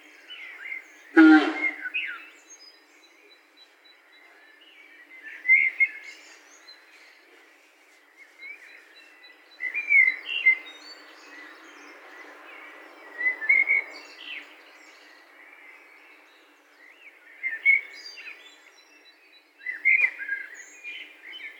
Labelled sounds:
Common Blackbird (Turdus merula)
- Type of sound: song